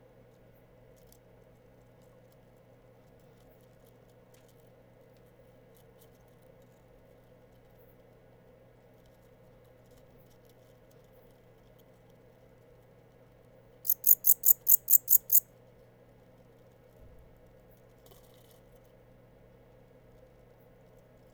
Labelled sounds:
Rhodope Dark Bush-cricket (Pholidoptera rhodopensis)
- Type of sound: calling song